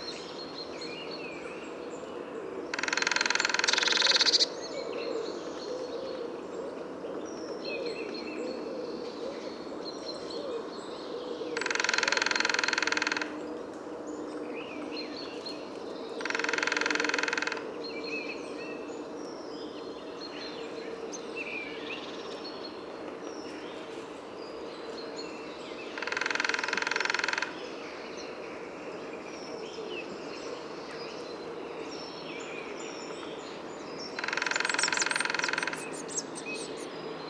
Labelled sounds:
Lesser Spotted Woodpecker (Dryobates minor)
- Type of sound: drumming